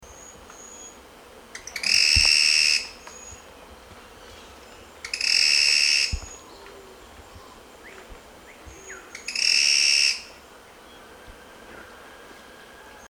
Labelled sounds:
Snethlage's Tody-Tyrant (Hemitriccus minor)
- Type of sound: song
- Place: Pousada Jardim da Amazônia, Brazil
- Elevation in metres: 300
- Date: 2018-07-04 07:00